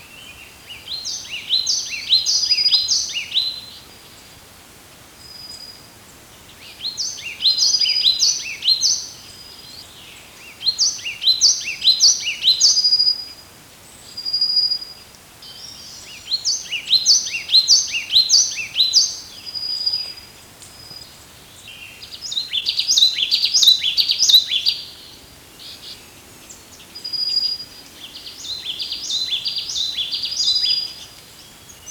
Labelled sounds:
Yellow Tit (Machlolophus holsti)
- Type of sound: song